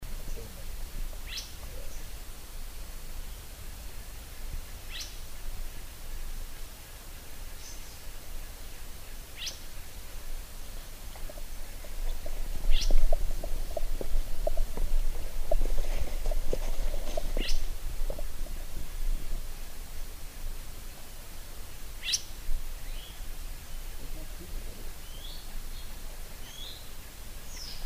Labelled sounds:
Cachar Bulbul (Iole cacharensis)
- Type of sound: call
- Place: Rangamati Sadar Upazila, Rangamati Hill District, Chittagong Division, Bangladesh
- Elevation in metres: 190
- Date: 2013-11-26 10:00